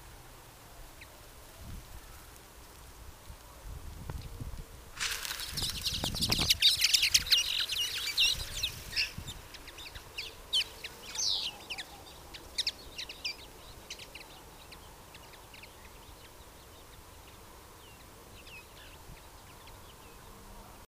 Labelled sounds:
Common Linnet (Linaria cannabina)